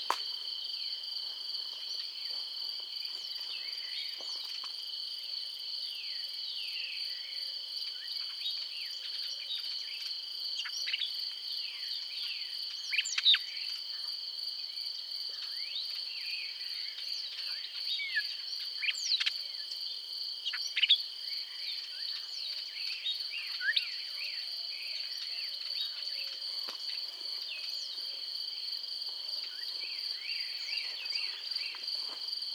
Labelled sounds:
Hooded Oriole (Icterus cucullatus)